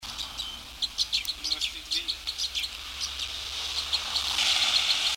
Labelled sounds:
Red Crossbill (Loxia curvirostra)
- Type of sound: begging call, flight call
- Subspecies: poliogyna
- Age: adult, juvenile
- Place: Zerkten, Al Haouz, Marrakesh-Safi, Morocco
- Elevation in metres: 1400
- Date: 2016-04-24 16:16
- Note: The "clear" calls are the FC's of a type S6, the unclear calls are of a begging young (Ralph Martin in litt.)